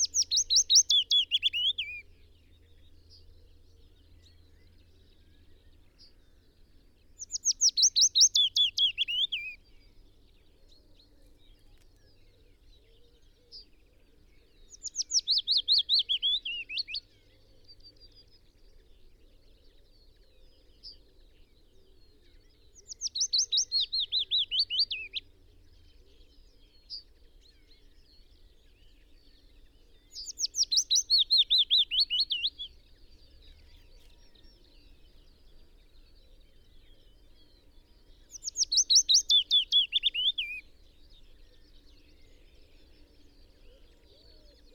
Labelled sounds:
Willow Warbler (Phylloscopus trochilus)
- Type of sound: song